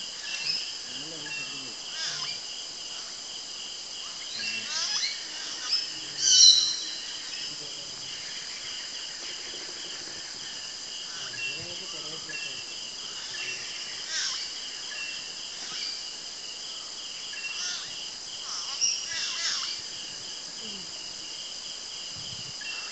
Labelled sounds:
Southern Hill Myna (Gracula indica)
- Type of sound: call